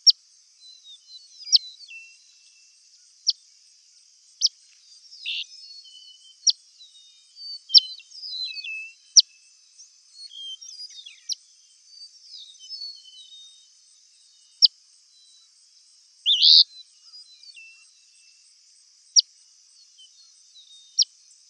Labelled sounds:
Eastern Phoebe (Sayornis phoebe)